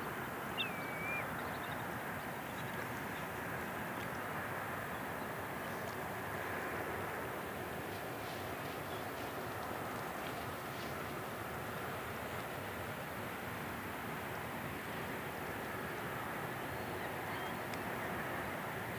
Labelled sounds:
Western Osprey (Pandion haliaetus)
- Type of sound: call